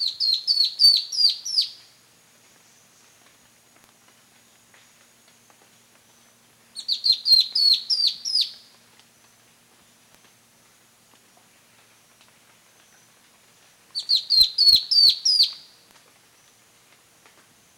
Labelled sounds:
Black-throated Antbird (Myrmophylax atrothorax)
- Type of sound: song